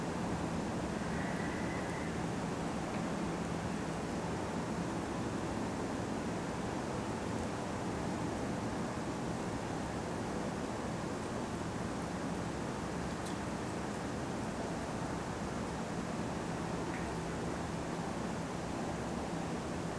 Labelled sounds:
Western Barn Owl (Tyto alba)
- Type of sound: nocturnal flight call
- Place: Dunkerque, Nord, Hauts-de-France, France
- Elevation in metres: 10
- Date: 2021-03-29 22:39